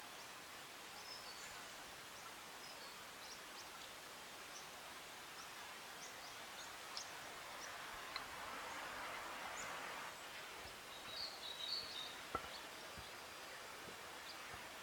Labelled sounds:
Meadow Pipit (Anthus pratensis)
- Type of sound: call, flight call
- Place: Great Britain (near Wallington), Greater London, England, United Kingdom
- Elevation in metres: 80
- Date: 2020-09-11 12:00
- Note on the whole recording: A composite recording of calls from many different Meadow Pipits, early autumn in 2020. Over 130 moved over my South London garden around this time. Recorded using Tascam DR-05x